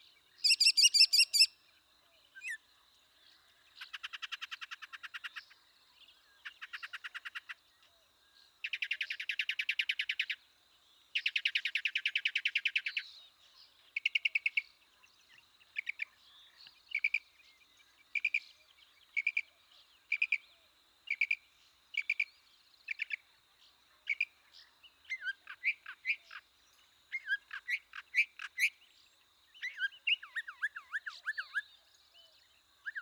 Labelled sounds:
Northern Mockingbird (Mimus polyglottos)